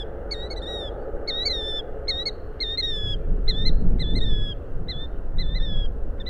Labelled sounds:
Killdeer (Charadrius vociferus)
- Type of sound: call
- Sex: male
- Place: Edson Fichter Nature Area, Pocatello, Bannock County, Idaho, United States
- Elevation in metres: 1363
- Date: 2018-04-22 08:30
- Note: A single Killdeer flying over while its mate, if you will, was on the ground. This is a brief recording of it circling above me and calling. No real sign of nesting but the flying individual seemed agitated while calling and flying in circles while people occupied the space below